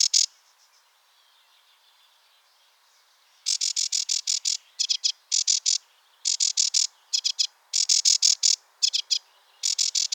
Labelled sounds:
Sedge Warbler (Acrocephalus schoenobaenus)
- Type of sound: song